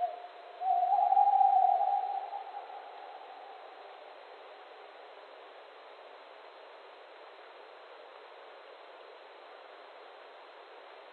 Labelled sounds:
Tawny Owl (Strix aluco)
- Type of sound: song